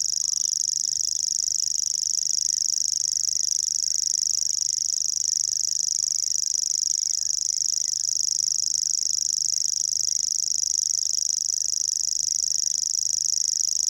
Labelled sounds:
Common Grasshopper Warbler (Locustella naevia)
- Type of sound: song